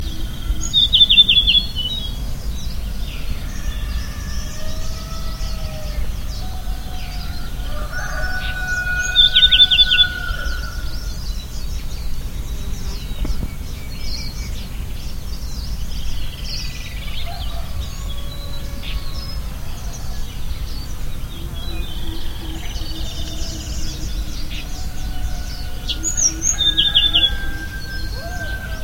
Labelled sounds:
Hainan Blue Flycatcher (Cyornis hainanus)
- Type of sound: song
- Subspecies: hainanus
- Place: Guangxi province, Yizhou, Beishanzhen, Shizi mountain, China
- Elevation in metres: 250
- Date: 2011-04-16